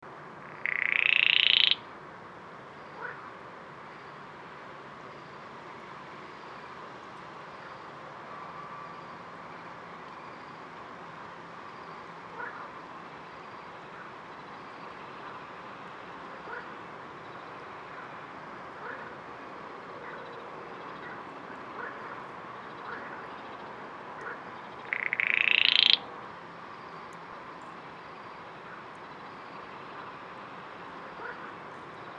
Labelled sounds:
Baillon's Crake (Zapornia pusilla)
- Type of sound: song
- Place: Keuzemeersen, Gent, Oost-Vlaanderen, Belgium
- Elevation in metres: 0
- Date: 2019-06-24